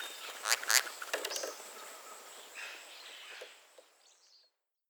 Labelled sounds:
Masked Tityra (Tityra semifasciata)
- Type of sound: call
- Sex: male
- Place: Reserva Natural Palmarí, Rio Javarí, AM, Brazil
- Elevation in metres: 80
- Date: 2018-09-24 06:00